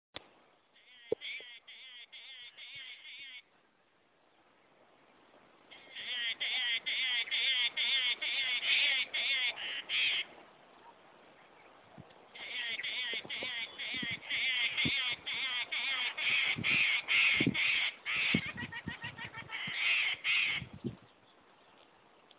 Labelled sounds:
Large Grey Babbler (Argya malcolmi)
- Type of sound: call
- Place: pm India gujarat
- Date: 2011-03-24 6:00